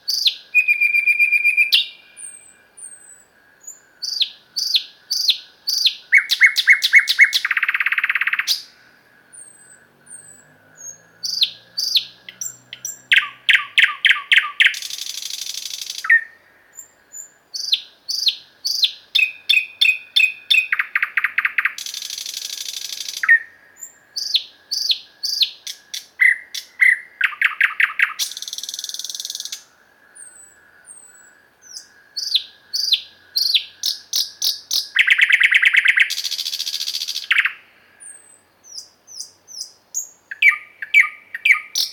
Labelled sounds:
Thrush Nightingale (Luscinia luscinia)
- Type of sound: song